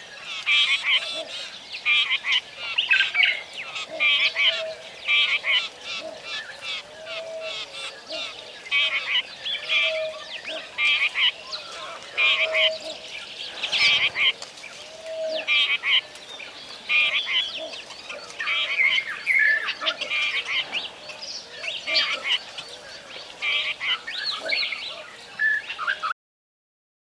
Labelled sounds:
Southern Fiscal (Lanius collaris)
- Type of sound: call